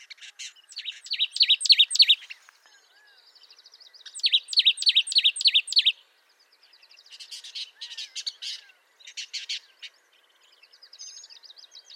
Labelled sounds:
Canyon Towhee (Melozone fusca)
- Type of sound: dawn song